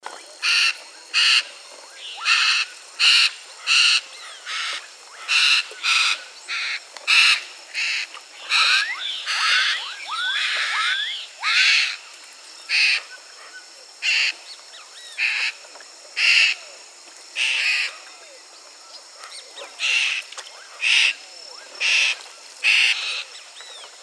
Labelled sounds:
Chestnut-fronted Macaw (Ara severus)
- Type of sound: flight call
- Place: Sani Lodge, Sucumbíos, Ecuador
- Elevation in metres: 240
- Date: 2019-05-27 06:30